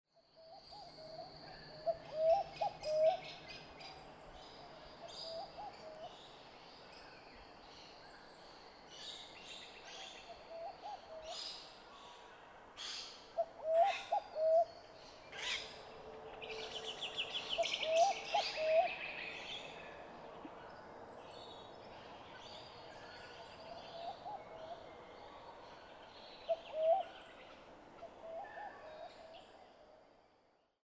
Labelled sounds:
Bar-shouldered Dove (Geopelia humeralis)
- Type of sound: song
- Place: Mount Molloy, Queensland, Australia
- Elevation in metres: 400
- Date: 2015-08-18 07:00